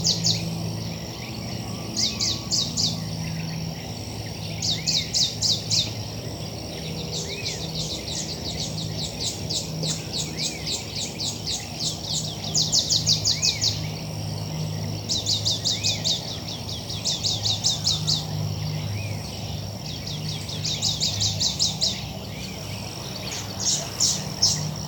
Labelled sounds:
Red-headed Myzomela (Myzomela erythrocephala)